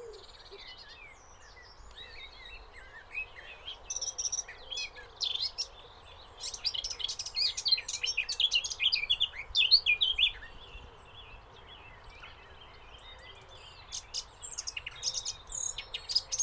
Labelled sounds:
Eurasian Blackcap (Sylvia atricapilla)
- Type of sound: song